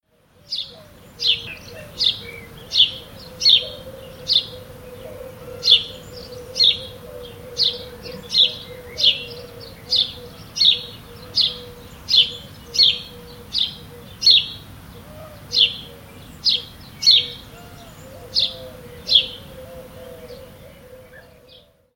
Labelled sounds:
Italian Sparrow (Passer italiae)
- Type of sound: call, song
- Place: Cavallino (near Punta Sabbioni), Province of Lecce, Apulia, Italy
- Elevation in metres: 0
- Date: 2016-05-22 07:00